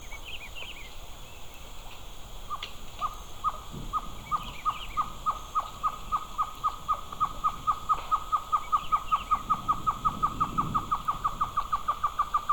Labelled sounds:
Great Antshrike (Taraba major)
- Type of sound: song
- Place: Cucuy road north of Sao Gabriel da Cachoeira, Amazonas, Brazil
- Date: 2006-07-24 15:00
- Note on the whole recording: ID certainty 100%. (Archiv. tape 394 side A track 16 seq. A)